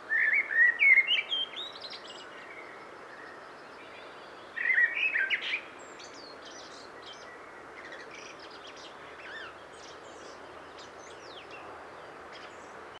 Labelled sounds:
Common Blackbird (Turdus merula)
- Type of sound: song